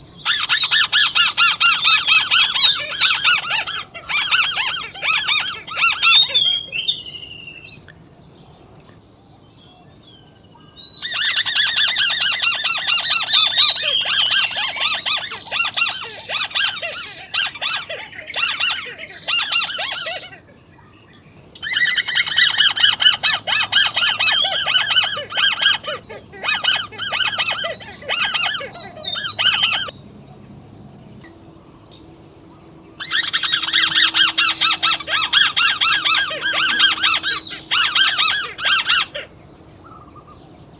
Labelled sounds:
White-browed Crake (Poliolimnas cinereus)
- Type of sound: call
- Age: adult
- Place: Kinta District (near Tambun), Negeri Perak, Malaysia
- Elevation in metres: 60
- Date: 2019-10-30 09:10
- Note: I met a pair of very accommodating White-browed Crakes today and was able to spend a long time watching and recording different calls. This is a recording of calls I hear the least often. I am increasingly convinced is a territorial call. It is a long call lasting 7-9 seconds (6 recordings) and is best described as a trill (or a horse neighing). Often both partners in the pair join together in making this complex call. It starts loud and continues like this for 4-5 seconds before winding down slowly and repeated later. This call is the one most often recorded for this species because it is ‘dramatic’ and loud. The other calls are much softer and less noticed